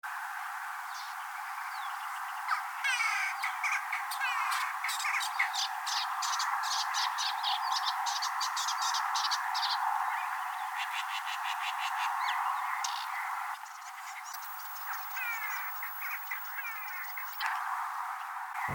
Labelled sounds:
Western Jackdaw (Coloeus monedula)
- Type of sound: flight call
- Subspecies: soemmerringii
- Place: Kitab, Kitab District, Kashkadarya Province, Uzbekistan
- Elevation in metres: 650
- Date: 2014-05-11 06:00